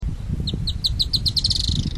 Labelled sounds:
Firewood-gatherer (Anumbius annumbi)
- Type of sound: song
- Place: Banhado do Maçarico region, Rio Grande, Rio Grande do Sul, Brazil
- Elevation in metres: 8
- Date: 2011-10-06 10:00